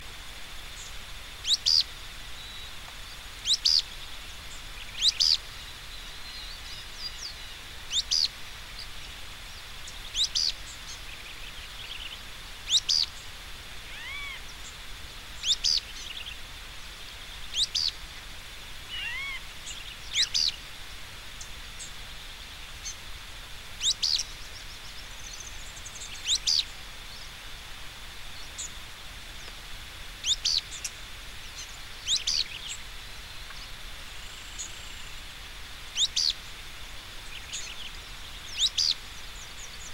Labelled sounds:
Pale-breasted Spinetail (Synallaxis albescens)
- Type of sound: song
- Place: Serra da Canastra, Minas Gerais, Brazil
- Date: 2004-08-02 07:30
- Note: ID certainty 100%. (Archiv. tape 329 side A track 25 seq. A)